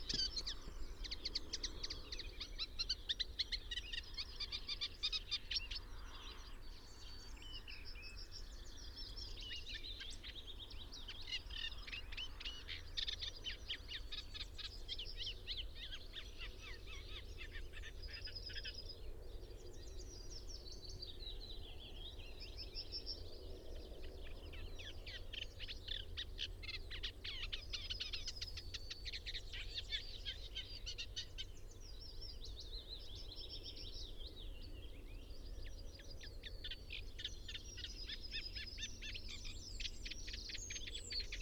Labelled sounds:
Eurasian Reed Warbler (Acrocephalus scirpaceus)
- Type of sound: song
- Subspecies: scirpaceus
- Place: Ryedale District, (near Helperthorpe), North Yorkshire, England, United Kingdom
- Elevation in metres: 80
- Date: 2020-05-21 08:43